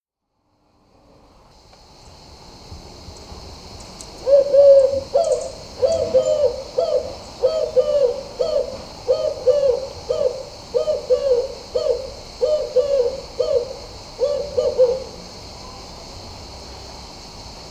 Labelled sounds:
Eurasian Collared Dove (Streptopelia decaocto)
- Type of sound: song
- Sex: male
- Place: Caloveto, Provincia di Cosenza, Calabria, Italy
- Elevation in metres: 380
- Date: 2021-07-24 09:15
- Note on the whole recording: On a house TV antenna